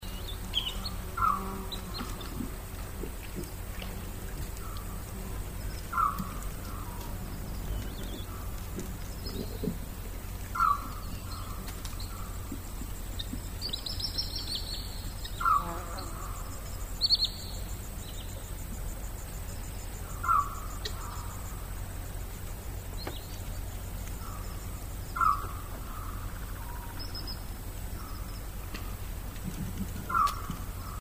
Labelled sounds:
African Scops Owl (Otus senegalensis)
- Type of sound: call
- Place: South Luangwa National Park Kapamba, Zambia
- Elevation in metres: 510
- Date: 2007-10-05 18:45